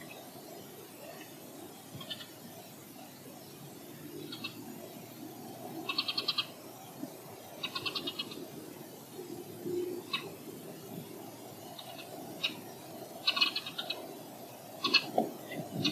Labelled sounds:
Eurasian Tree Sparrow (Passer montanus)